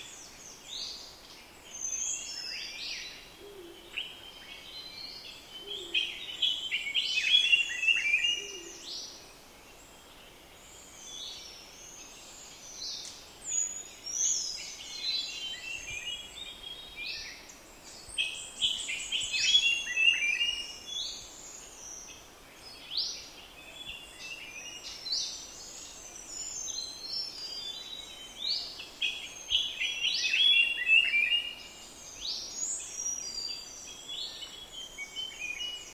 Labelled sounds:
Visayan Bulbul (Hypsipetes guimarasensis)
- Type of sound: song